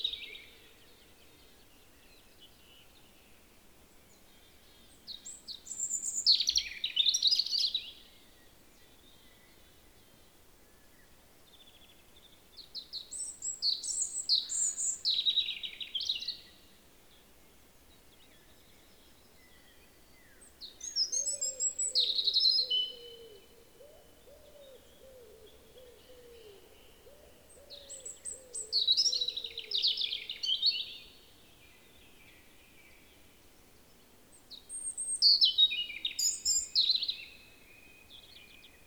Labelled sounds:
European Robin (Erithacus rubecula)
- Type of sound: song